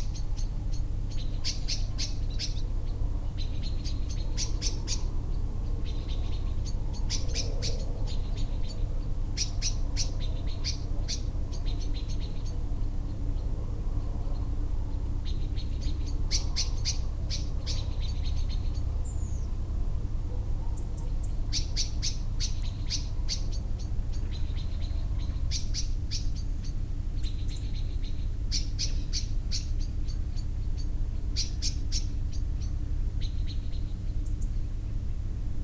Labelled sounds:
Common Blackbird (Turdus merula)